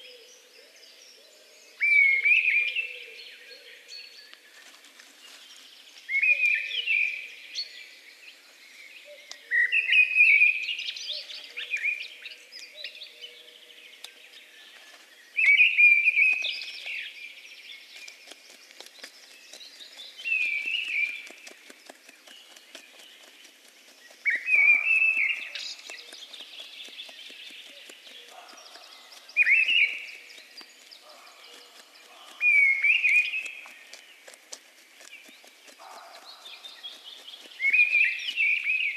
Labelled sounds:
Mistle Thrush (Turdus viscivorus)
- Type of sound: song